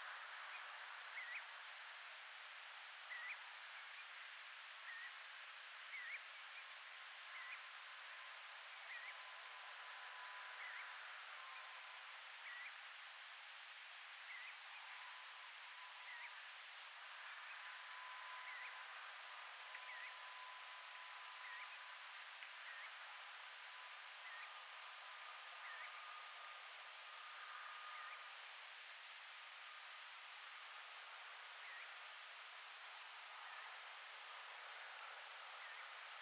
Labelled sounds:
Common Ringed Plover (Charadrius hiaticula)
- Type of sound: nocturnal flight call